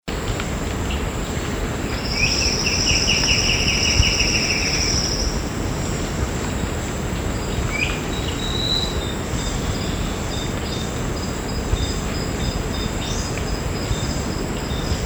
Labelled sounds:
Moustached Antwren (Myrmotherula ignota)
- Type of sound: song
- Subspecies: obscura
- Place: Sucumbíos: Garzacocha, Ecuador
- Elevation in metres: 190
- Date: 2007-10-07